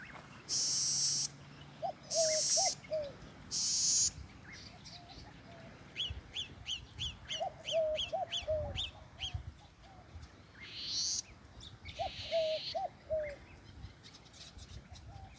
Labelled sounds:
Golden-headed Cisticola (Cisticola exilis)
- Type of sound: song
- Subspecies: alexandrae
- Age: adult
- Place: Nightcliff, Darwin Municipality, Northern Territory, Australia
- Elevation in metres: 10
- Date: 2021-11-19 06:22